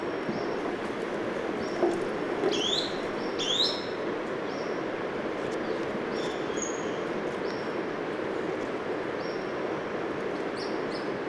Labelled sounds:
Zimmer's Flatbill (Tolmomyias assimilis)
- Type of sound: song?
- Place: Camino Shueller, Yulitunqui, Pozuzo, Pasco, Peru
- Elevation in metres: 1000
- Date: 2010-08-24 7:58
- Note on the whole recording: subject of mystery 1405. Solved by Dan Lane